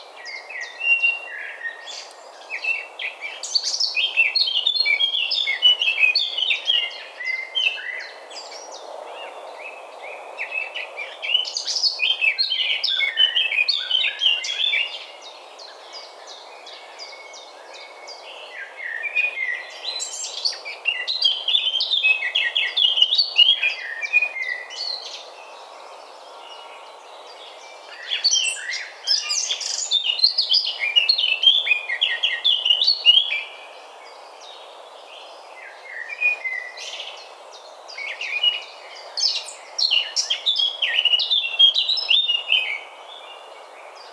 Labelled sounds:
Eurasian Blackcap (Sylvia atricapilla)
- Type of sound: song